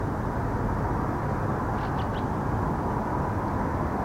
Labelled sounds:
Ring Ouzel (Turdus torquatus)
- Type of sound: nocturnal flight call
- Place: Mouroux, Seine-et-Marne, Île-de-France, France
- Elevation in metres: 140
- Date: 2022-10-03 03:00